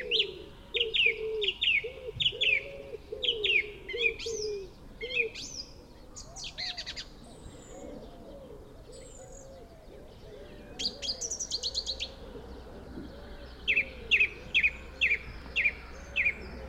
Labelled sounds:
Song Thrush (Turdus philomelos)
- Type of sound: song